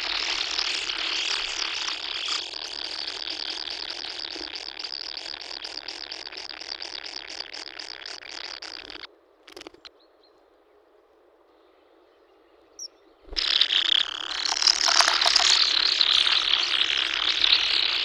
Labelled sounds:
Common Kingfisher (Alcedo atthis)